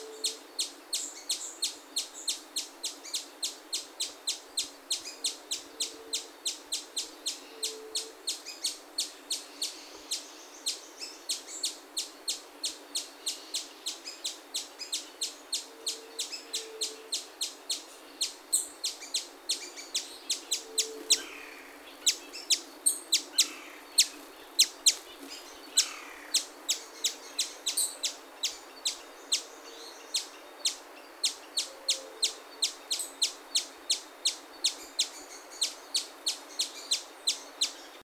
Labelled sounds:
Sombre Hummingbird (Eupetomena cirrochloris)
- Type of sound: song